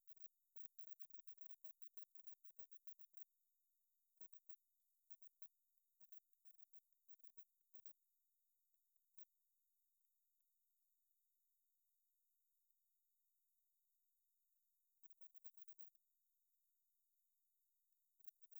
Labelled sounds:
Ligurian Alpine Bush-cricket (Anonconotus ligustinus)
- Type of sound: courtship song
- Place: Arrondissement de Nice (near Tende), Alpes-Maritimes, Provence-Alpes-Côte d'Azur, France
- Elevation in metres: 2200
- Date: 2023-08-23 08:00